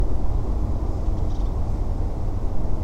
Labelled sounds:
European Crested Tit (Lophophanes cristatus)
- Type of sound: flight call
- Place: Rekken, Berkelland, Gelderland, Netherlands
- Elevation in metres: 20
- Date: 2022-11-05 09:30